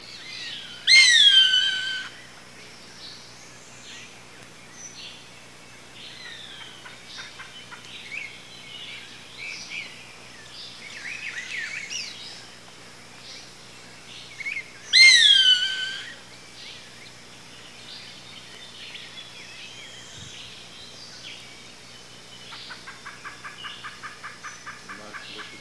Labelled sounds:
Grey Hawk (Buteo plagiatus)
- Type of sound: call
- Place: Gomez Farias area, Tamaulipas, Mexico
- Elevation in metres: 100
- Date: 2000-06-05 10:00
- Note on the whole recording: ID certainty 100%. (Archiv. tape 104 side A track 42 seq. A)